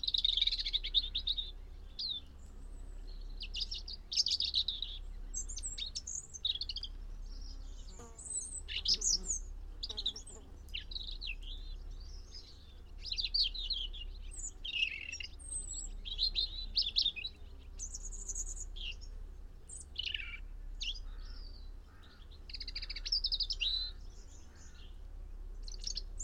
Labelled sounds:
European Robin (Erithacus rubecula)
- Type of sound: song